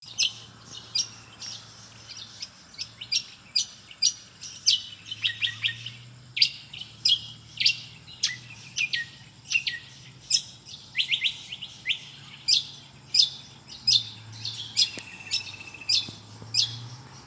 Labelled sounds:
Brown Honeyeater (Lichmera indistincta)
- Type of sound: dawn song
- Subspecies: indistincta
- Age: adult
- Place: Nightcliff, Darwin Municipality, Northern Territory, Australia
- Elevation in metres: 10
- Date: 2023-04-05 06:12
- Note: pre-dawn song